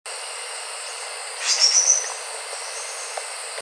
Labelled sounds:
Shiny Whistling Thrush (Myophonus melanurus)
- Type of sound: song
- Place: Beutong, Kabupaten Nagan Raya, Aceh, Indonesia
- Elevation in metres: 1800
- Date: 2018-07-11 17:00